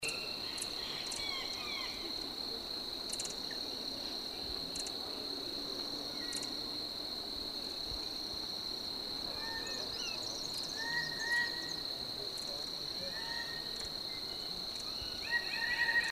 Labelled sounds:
White-shouldered Fairywren (Malurus alboscapulatus)
- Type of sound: call
- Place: Kama Village nr Mt Hagen Enga province, Papua New Guinea
- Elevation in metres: 1500
- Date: 2009-08-13 12:00
- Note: calls from small group